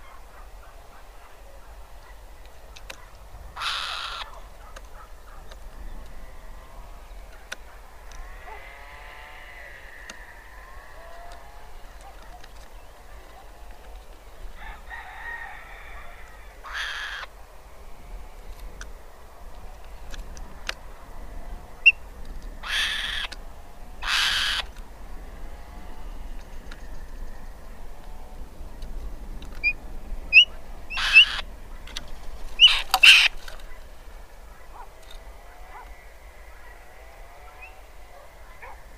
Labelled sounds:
Black-winged Kite (Elanus caeruleus)